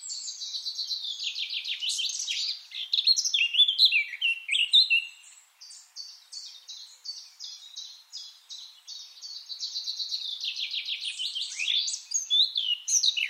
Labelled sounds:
Eurasian Blackcap (Sylvia atricapilla)
- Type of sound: song